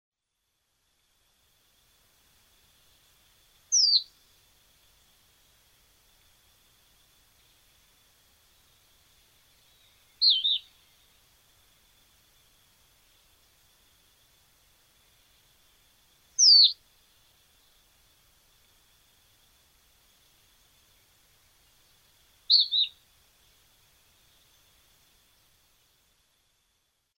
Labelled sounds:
Greenish Elaenia (Myiopagis viridicata)
- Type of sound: call
- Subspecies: viridicata
- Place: Serrania de Acambuco, Tartagal, Salta, Argentina
- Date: 2005-03-23